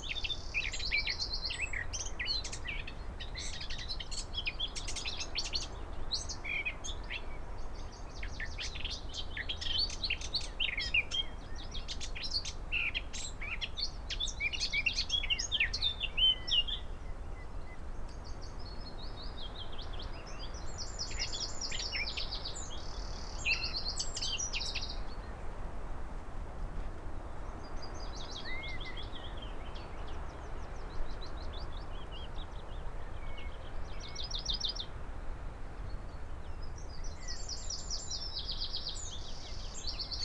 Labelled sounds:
Eurasian Blackcap (Sylvia atricapilla)
- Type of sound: song